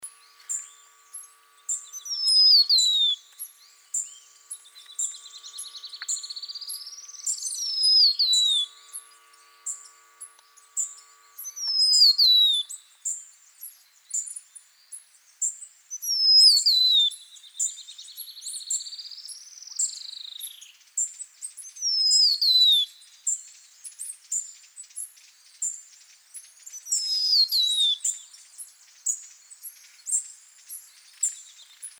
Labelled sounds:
Chestnut-bellied Mountain Tanager (Dubusia castaneoventris)
- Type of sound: song
- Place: Chuspipata, La Paz, Bolivia
- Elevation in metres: 3000
- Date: 2013-09-20 07:00
- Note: Song in response to playback from a bird about 2m up in small trees on steep slope, perched in open. As it sang, the wingtips were forced away from the sides of the body. Some hum from high-tension lines nearby